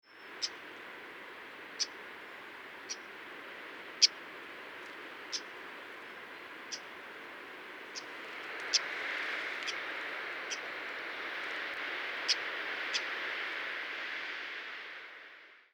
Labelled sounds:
Marmora's Warbler (Curruca sarda)
- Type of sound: alarm call
- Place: Georges de la Restonica, Corsica, France
- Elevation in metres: 850
- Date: 2018-04-12 09:37